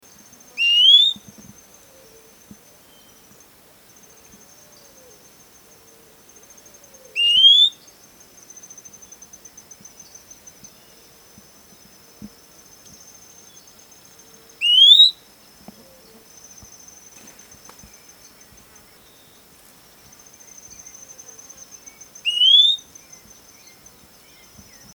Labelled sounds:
Fuscous Flycatcher (Cnemotriccus fuscatus)
- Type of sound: calls/whistles
- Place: campo mourao, paraná, Brazil
- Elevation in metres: 640
- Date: 2012-10-03 17:00